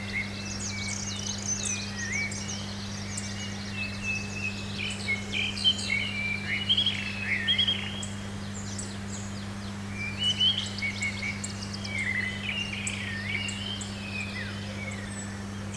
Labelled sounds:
White-throated Rock Thrush (Monticola gularis)
- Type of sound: song